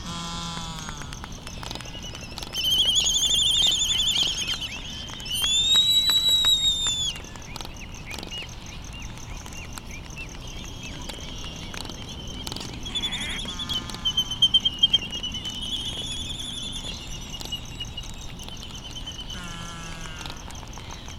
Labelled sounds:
Laysan Albatross (Phoebastria immutabilis)